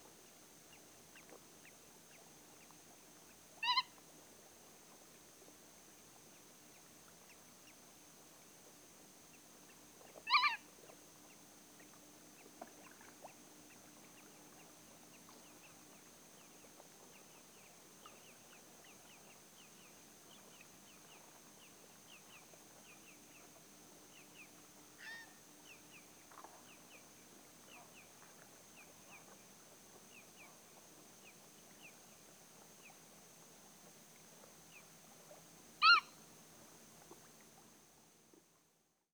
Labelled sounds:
Black-tailed Godwit (Limosa limosa)